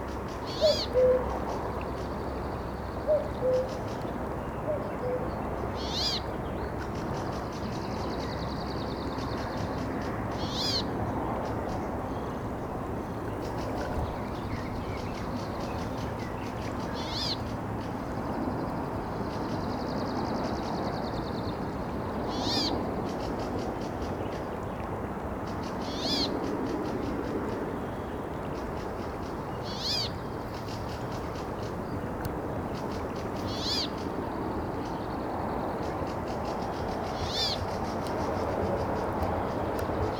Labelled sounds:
Brambling (Fringilla montifringilla)
- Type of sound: call